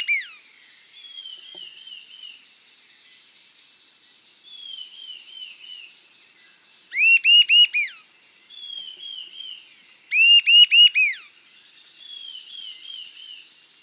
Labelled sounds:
Sibilant Sirystes (Sirystes sibilator)
- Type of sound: song